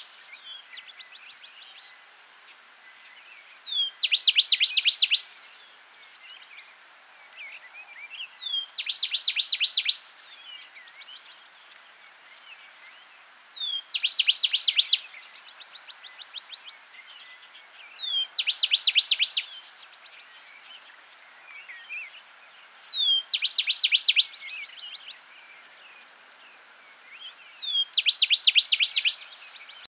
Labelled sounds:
Cinnamon Bracken Warbler (Bradypterus cinnamomeus)
- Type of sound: song